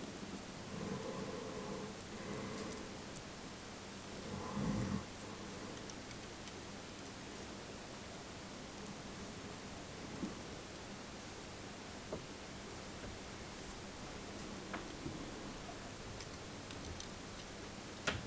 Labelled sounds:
Brunner's Bright Bush-cricket (Poecilimon brunneri)
- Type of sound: calling song